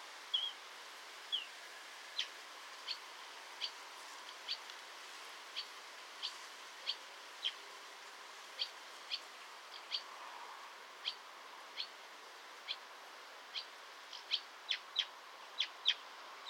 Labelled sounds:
Marsh Warbler (Acrocephalus palustris)
- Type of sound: imitation